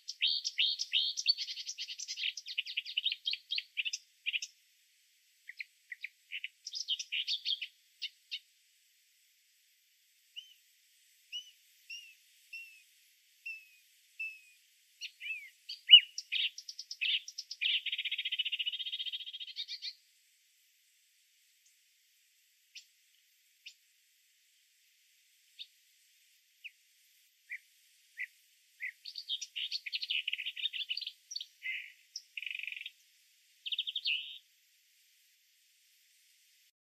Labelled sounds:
Marsh Warbler (Acrocephalus palustris)
- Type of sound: song